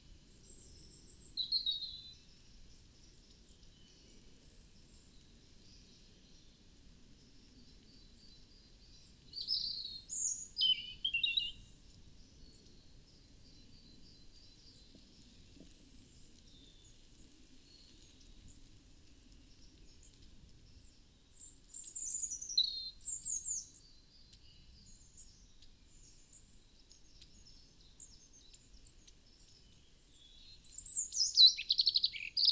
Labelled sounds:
European Robin (Erithacus rubecula)
- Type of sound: song
- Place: Pampelonne, Tarn, Occitanie, France
- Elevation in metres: 320
- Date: 2020-02-29 08:32
- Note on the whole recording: Tascam DR05 and Wildtronics parabole. Windy and rain